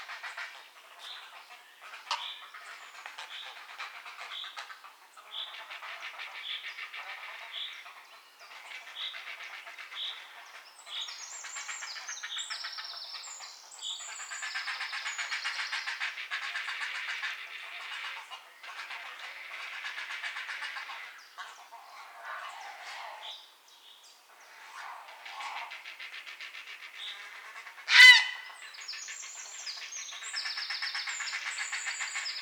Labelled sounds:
Grey Heron (Ardea cinerea)